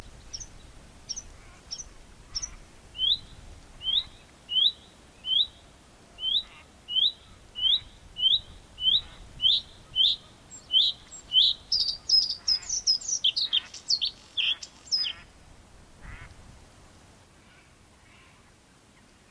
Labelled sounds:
Bluethroat (Luscinia svecica)
- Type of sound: song
- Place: Hank, Werkendam, Noord-Brabant, Netherlands
- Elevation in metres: 0
- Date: 2015-04-17 04:00